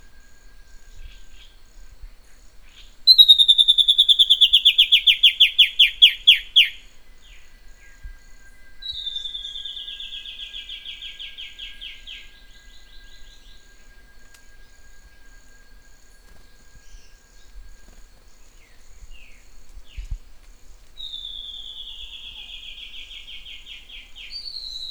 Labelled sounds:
White-bellied Antbird (Myrmeciza longipes)
- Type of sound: song
- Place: Mana Dulce, Tolima, Colombia
- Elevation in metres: 380
- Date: 2018-03-05 11:30
- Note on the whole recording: Two pairs calling in the understory along a dry river bed